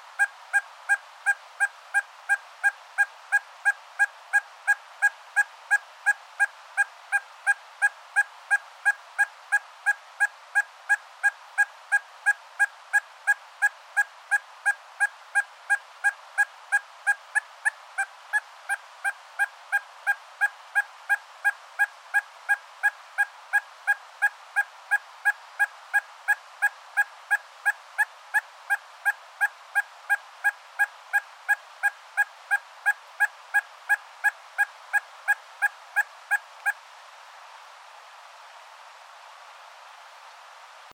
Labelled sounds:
Large-footed Tapaculo (Scytalopus macropus)
- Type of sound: song